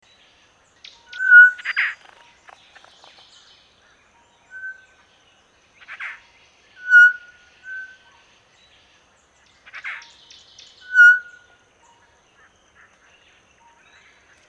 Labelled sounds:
Woodward's Batis (Batis fratrum)
- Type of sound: call, song
- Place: Gwalagwala Trail, St Lucia area, Kwazulu-Natal, South Africa
- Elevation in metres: 30
- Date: 2015-09-29 07:00
- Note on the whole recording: song and calls from a pair of birds moving at eye-level through dense, viney forest on sandy soil